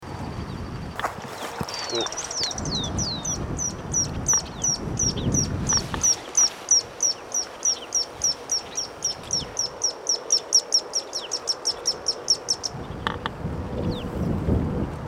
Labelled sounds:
Straight-billed Reedhaunter (Limnoctites rectirostris)
- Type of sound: song
- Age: adult
- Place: Bagé, State of Rio Grande do Sul, Brazil
- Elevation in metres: 240
- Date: 2019-11-23 16:00